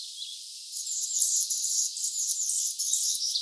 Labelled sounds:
Rufous Hummingbird (Selasphorus rufus)
- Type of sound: call
- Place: Glen Ellen, Sonoma County, California, United States
- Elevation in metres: 100
- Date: 2022-06-11 08:00